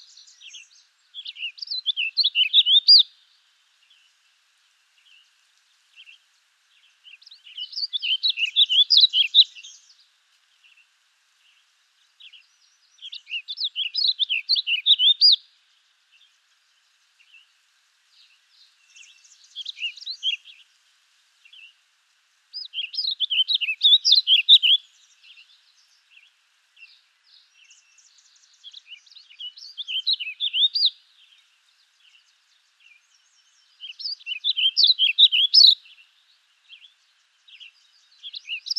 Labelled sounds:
Warbling Vireo (Vireo gilvus)
- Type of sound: song